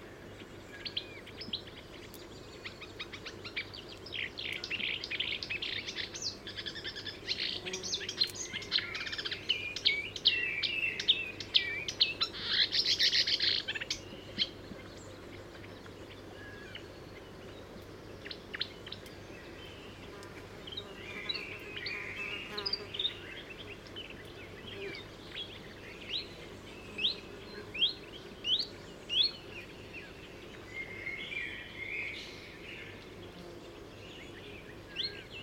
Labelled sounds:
Marsh Warbler (Acrocephalus palustris)
- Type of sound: song